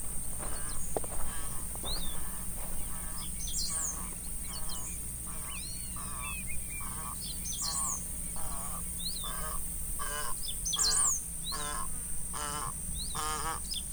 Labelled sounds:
Ibera Seedeater (Sporophila digiacomoi)
- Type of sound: song